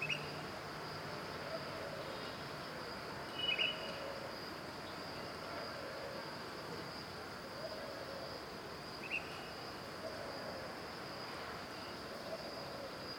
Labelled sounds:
Red-billed Starling (Spodiopsar sericeus)